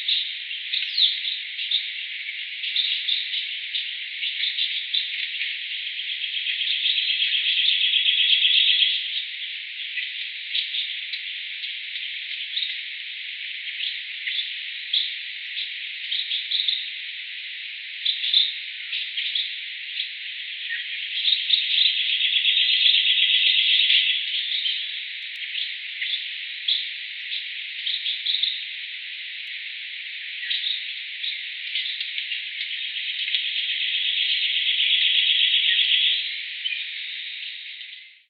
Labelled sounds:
Evergreen Forest Warbler (Bradypterus lopezi)
- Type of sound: song